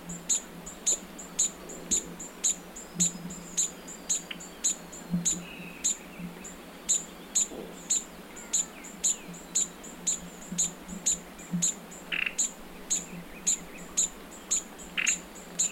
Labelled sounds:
Green-crowned Plovercrest (Stephanoxis lalandi)
- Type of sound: song